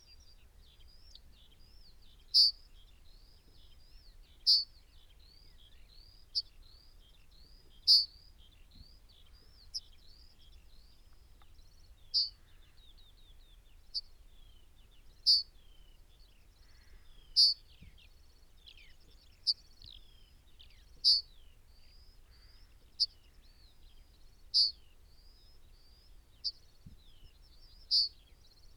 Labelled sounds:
Yellowhammer (Emberiza citrinella)
- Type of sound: call